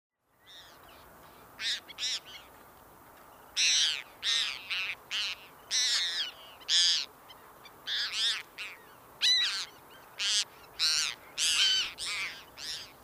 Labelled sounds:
Bonaparte's Gull (Chroicocephalus philadelphia)
- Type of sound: flight call
- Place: Salton Sea SRA, HQ and Campground, Riverside County, California, United States
- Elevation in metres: -70
- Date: 2020-01-14 11:53
- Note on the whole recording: dozens flying by